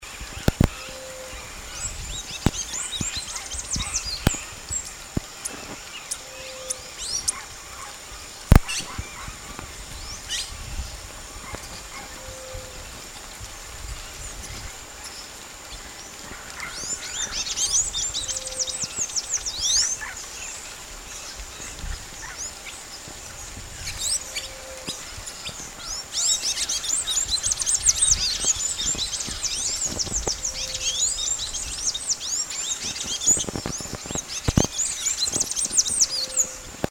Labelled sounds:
Palm Tanager (Thraupis palmarum)
- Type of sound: song
- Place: Puerto Lopez, Meta, Colombia
- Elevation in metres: 170
- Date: 2013-03-02 11:00